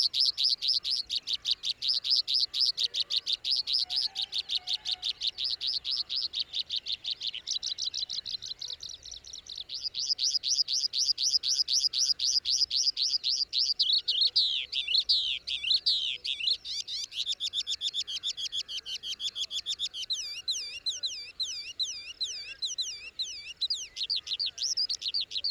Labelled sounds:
Oriental Skylark (Alauda gulgula)
- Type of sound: song